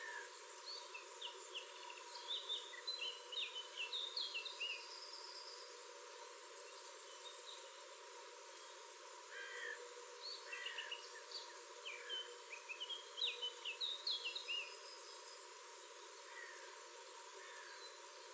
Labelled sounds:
Eurasian Blackcap (Sylvia atricapilla)
- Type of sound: song